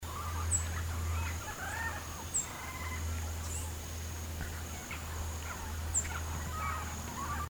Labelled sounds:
Blue Dacnis (Dacnis cayana)
- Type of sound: song
- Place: Puerto Lopez, Meta, Colombia
- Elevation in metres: 170
- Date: 2013-03-04 15:30